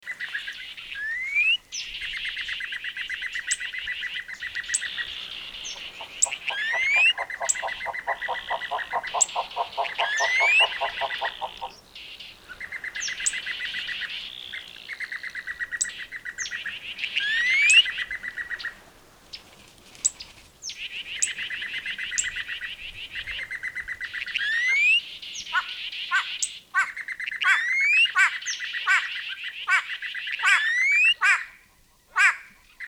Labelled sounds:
Somali Bunting (Emberiza poliopleura)
- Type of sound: call
- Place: Negele - Soda Road, 11 km west of Hudet, Ethiopia
- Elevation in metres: 850
- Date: 2015-01-05 10:45
- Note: calls from a bird mobbing a Pearl-spotted Owlet, in the canopy of dense thornscrub